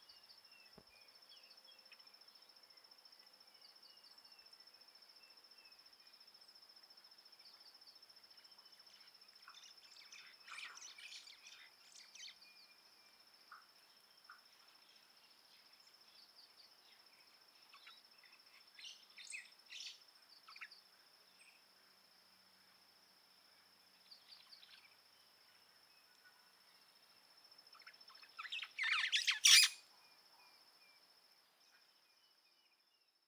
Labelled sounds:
White-browed Sparrow-Weaver (Plocepasser mahali)
- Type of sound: call